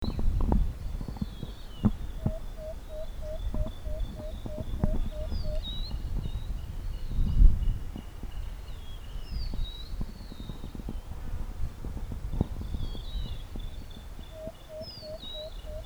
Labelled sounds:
Acacia Pied Barbet (Tricholaema leucomelas)
- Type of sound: call
- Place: Wolfkop are, De Brug gate, Bloemfontein, Free State, South Africa
- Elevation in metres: 1400
- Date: 2021-10-31 08:00